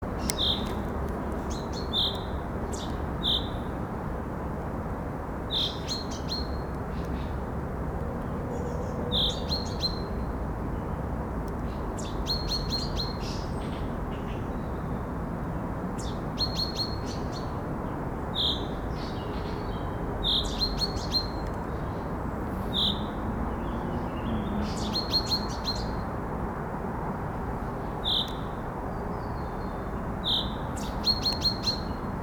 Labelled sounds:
Common Chaffinch (Fringilla coelebs)
- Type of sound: alarm call, call
- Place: Botanicheskiy sad (near Cheboksary), Gorod Cheboksary, Chuvashia Republic, Russian Federation
- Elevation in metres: 170
- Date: 2023-06-28 10:00